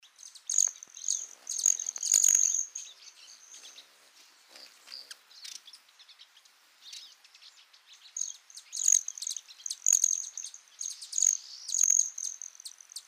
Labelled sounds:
Broad-tailed Hummingbird (Selasphorus platycercus)
- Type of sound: call
- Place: Portal, Arizona, United States
- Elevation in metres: 1400
- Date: 2013-04-19 07:10
- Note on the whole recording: chase/interaction call at 0:53